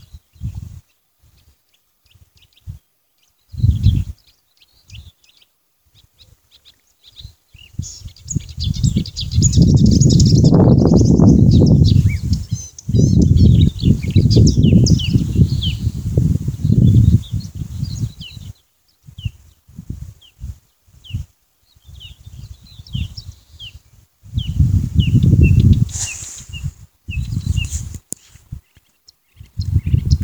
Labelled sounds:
Blyth's Reed Warbler (Acrocephalus dumetorum)
- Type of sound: song